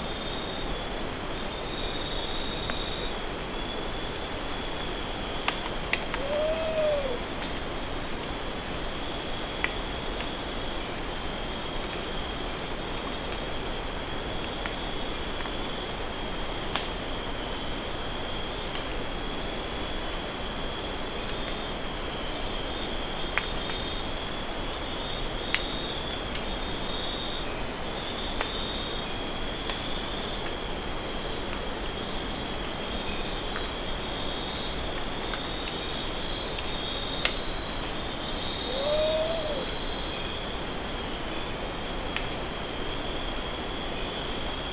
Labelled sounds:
Tawny-browed Owl (Pulsatrix koeniswaldiana)
- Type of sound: call